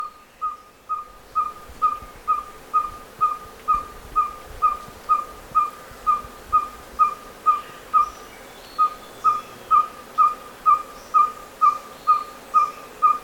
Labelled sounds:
Ferruginous Pygmy Owl (Glaucidium brasilianum)
- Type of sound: song
- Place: Rio Tambo (near Puerto Ocopa), Satipo, Junín, Peru
- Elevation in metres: 400
- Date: 2012-06-25 08:00